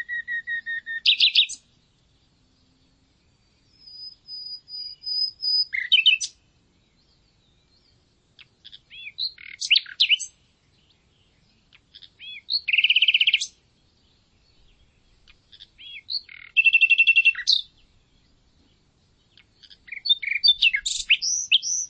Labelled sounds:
Common Nightingale (Luscinia megarhynchos)
- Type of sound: song